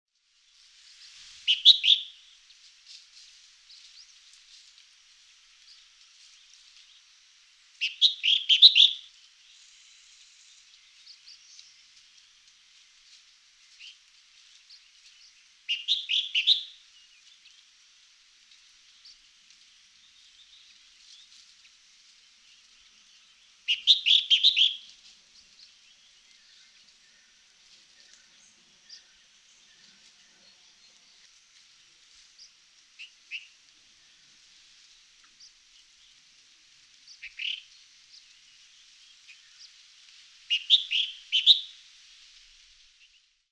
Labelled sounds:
Collared Finchbill (Spizixos semitorques)
- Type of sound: song
- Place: Wulu, Taiwan
- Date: 2008-03-11